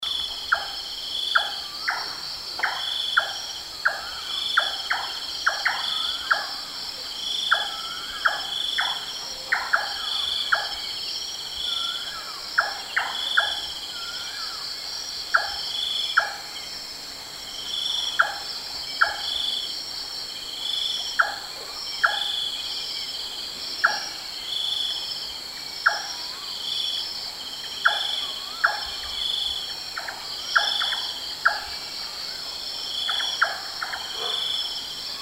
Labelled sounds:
Large-tailed Nightjar (Caprimulgus macrurus)
- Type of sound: song
- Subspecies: bimaculatus
- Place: Samarn Bird Camp, Phetchaburi, Thailand
- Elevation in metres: 250
- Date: 2012-01-24
- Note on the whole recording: Started singing about half an hour before twilight